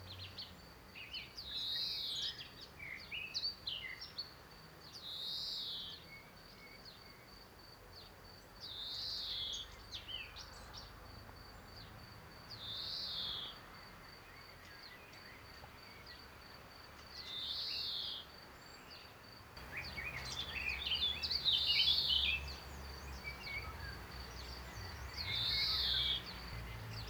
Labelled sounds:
European Greenfinch (Chloris chloris)
- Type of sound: call, song
- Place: Pavlice, Trnava, Trnavský kraj, Slovakia
- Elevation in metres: 130
- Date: 2023-05-20 14:30